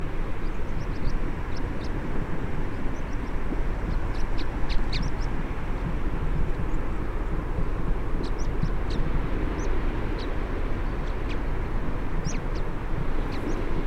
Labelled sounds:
Blyth's Pipit (Anthus godlewskii)
- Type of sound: call
- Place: Gotland, Gotlands län, Sweden
- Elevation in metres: 0
- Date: 2018-11-13 11:00